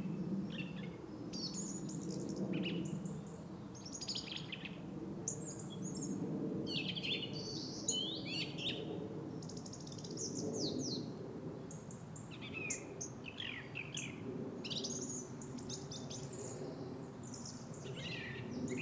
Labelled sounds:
Song Thrush (Turdus philomelos)